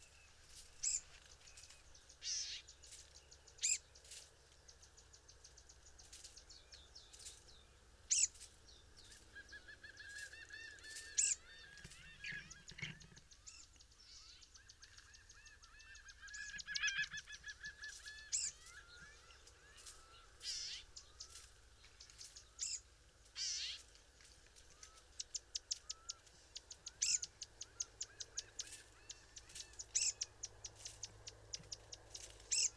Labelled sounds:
Blue-grey Gnatcatcher (Polioptila caerulea)